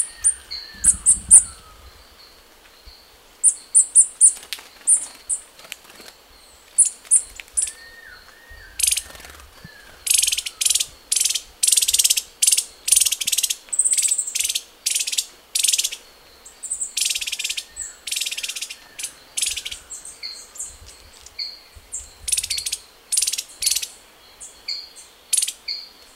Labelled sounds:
Grey-crowned Tetraka (Xanthomixis cinereiceps)